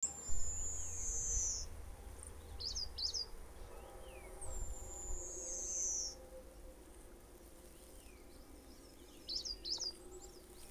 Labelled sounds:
Hume's Leaf Warbler (Phylloscopus humei)
- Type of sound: call, song
- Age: adult
- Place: Hubei, China
- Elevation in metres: 2400
- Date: 2023-05-13 13:26